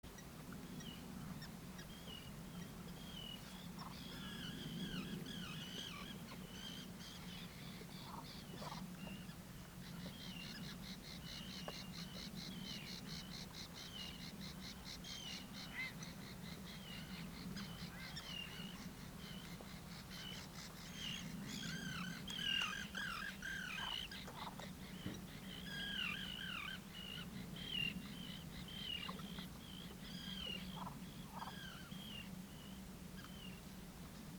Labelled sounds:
Common Tern (Sterna hirundo)
- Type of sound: begging call, call
- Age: adult, juvenile
- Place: Vorotynsky District, Nizhny Novgorod Oblast, Russian Federation
- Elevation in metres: 60
- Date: 2020-08-03 07:30